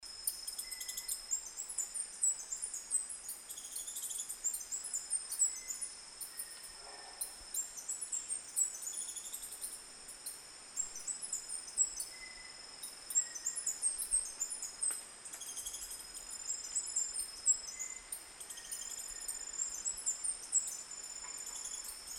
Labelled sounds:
Orange-billed Sparrow (Arremon aurantiirostris)
- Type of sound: song
- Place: El Chorogo, Puerto Armuelles, Chiriquí, Panama
- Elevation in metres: 400
- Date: 2011-03-07